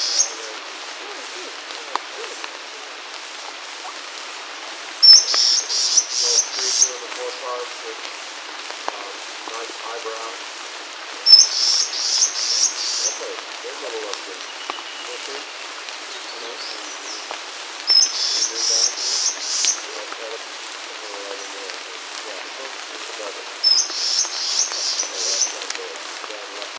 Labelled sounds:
Rufous-tailed Antbird (Drymophila genei)
- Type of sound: song